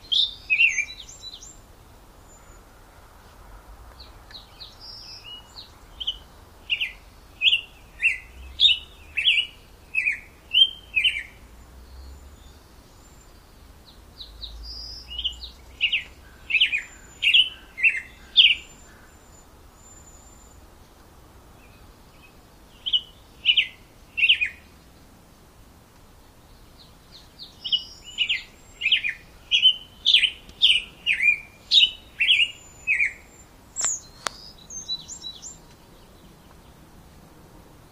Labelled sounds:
Black-headed Grosbeak (Pheucticus melanocephalus)
- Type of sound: song